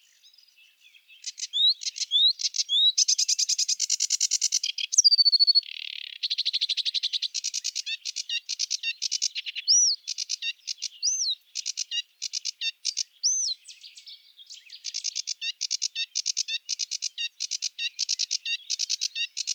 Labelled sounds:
Sedge Warbler (Acrocephalus schoenobaenus)
- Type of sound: song
- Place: Bernissart, Hainaut, Wallonie, Belgium
- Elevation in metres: 20
- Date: 2019-05-19 16:00